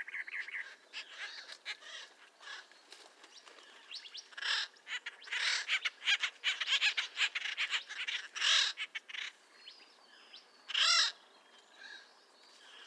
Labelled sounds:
Acorn Woodpecker (Melanerpes formicivorus)
- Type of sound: call